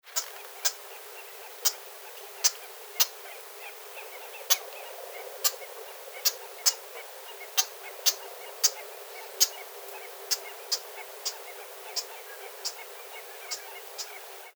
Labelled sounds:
Wren-like Rushbird (Phleocryptes melanops)
- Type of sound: call
- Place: Humedal de Batuco, Chacabuco, Región Metropolitana, Chile
- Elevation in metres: 480
- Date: 2021-01-05 09:00